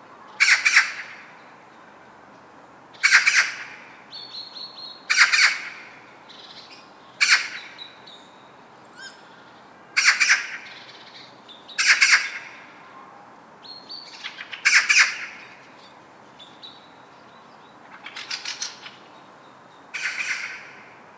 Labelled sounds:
Eurasian Magpie (Pica pica)
- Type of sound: call